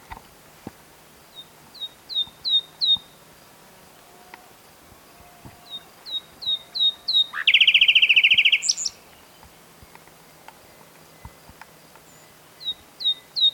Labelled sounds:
Common Nightingale (Luscinia megarhynchos)
- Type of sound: song
- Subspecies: africana
- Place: Lerik, Lerik, Ardabil Province, Azerbaijan
- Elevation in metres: 1300
- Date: 2017-06-12 18:00
- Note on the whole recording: Location slightly imprecise, in foothills near Lerik